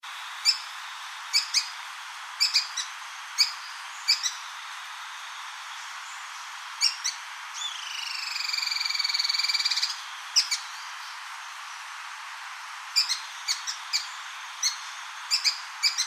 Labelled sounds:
White-throated Spadebill (Platyrinchus mystaceus)
- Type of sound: call, song
- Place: Red Trail, Reserva Ecologica Guapiaçu, RJ, Brazil
- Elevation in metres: 500
- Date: 2015-11-29 07:15